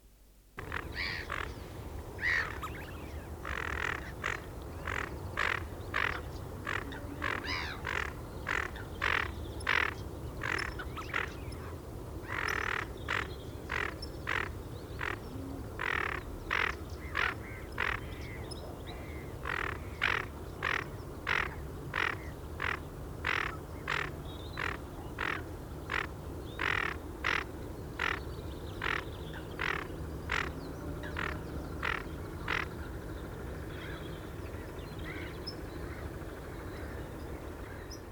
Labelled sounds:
Tufted Duck (Aythya fuligula)
- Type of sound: call
- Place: City of Leeds (near Methley), West Yorkshire, England, United Kingdom
- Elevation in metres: 10
- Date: 1994-04-02
- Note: Tufted duck call ... not filtered ... parabolic ... pair on the water